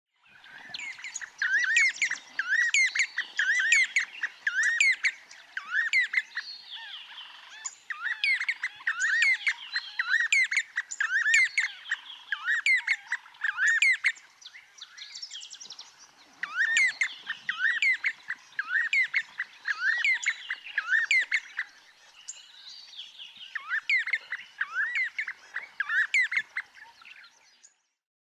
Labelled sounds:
D'Arnaud's Barbet (Trachyphonus darnaudii)
- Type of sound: duet, song
- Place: South of Yabello, Ethiopia
- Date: 2015-12-15 7:00